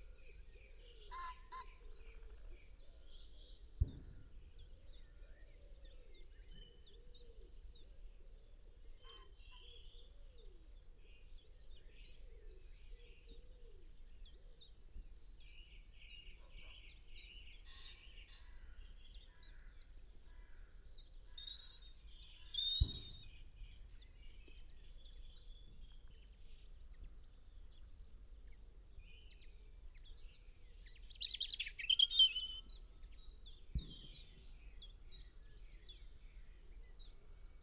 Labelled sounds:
European Robin (Erithacus rubecula)
- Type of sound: song